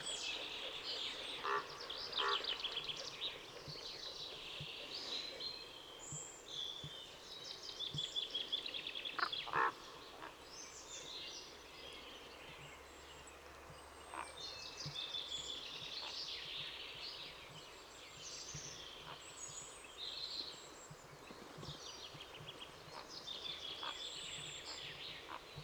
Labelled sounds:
Northern Raven (Corvus corax)
- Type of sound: call, flight call
- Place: Nanchez, Jura, Bourgogne-Franche-Comté, France
- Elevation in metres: 1000
- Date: 2021-03-25 07:30